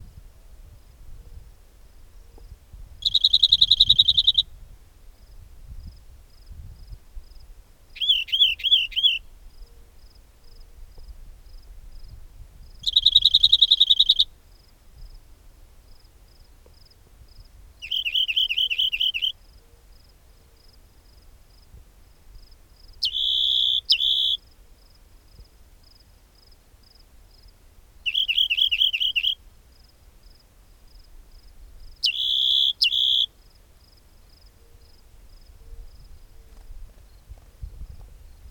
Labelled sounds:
Rock Wren (Salpinctes obsoletus)
- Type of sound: song
- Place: Lewis & Clark Caverns State Park, United States
- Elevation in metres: 1600
- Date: 2013-05-08 20:00
- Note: Rock Wren responded to pishing. Just getting into the area and was very territorial. Perched on a rock about 7 feet above me